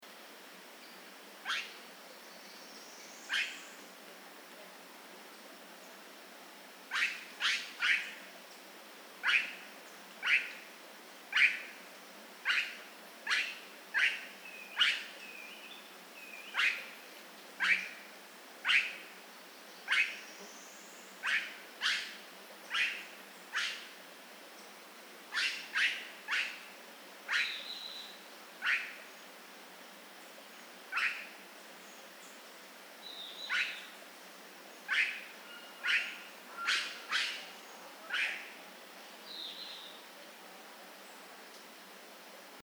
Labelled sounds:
Red-rumped Cacique (Cacicus haemorrhous)
- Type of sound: call
- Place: Reserva Ecológica dos Petroleiros, Tinguá, Nova Iguaçu, RJ, Brazil
- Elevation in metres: 110
- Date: 2018-05-01 08:30